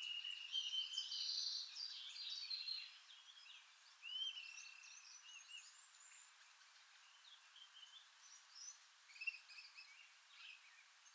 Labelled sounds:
Dusky-capped Flycatcher (Myiarchus tuberculifer)